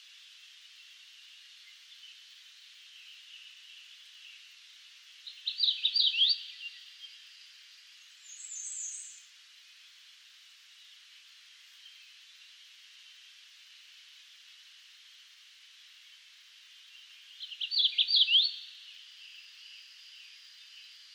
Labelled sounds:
Magnolia Warbler (Setophaga magnolia)
- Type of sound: song